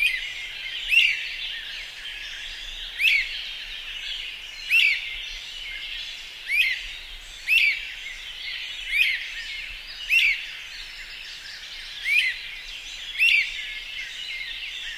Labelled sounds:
Great Crested Flycatcher (Myiarchus crinitus)
- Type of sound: dawn song